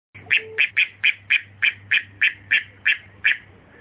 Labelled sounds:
African Darter (Anhinga rufa)
- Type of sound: call
- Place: Rietvlei Nature Reserve, South Africa
- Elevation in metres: 1525
- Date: 2010-05-30 14:20